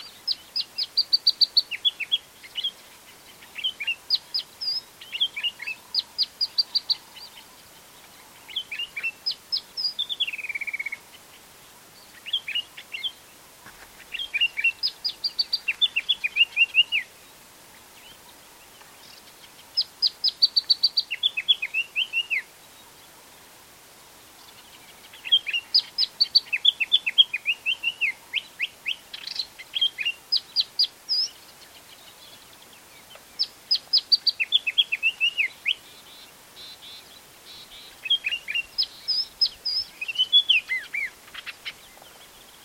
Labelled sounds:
Chestnut-vented Warbler (Curruca subcoerulea)
- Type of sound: song